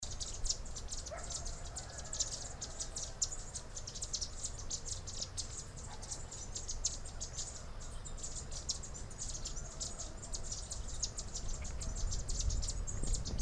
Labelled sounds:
Tennessee Warbler (Leiothlypis peregrina)
- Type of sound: song
- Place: El Tizatillo, near Tegucigalpa, Honduras
- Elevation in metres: 1300
- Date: 2015-11-17 14:30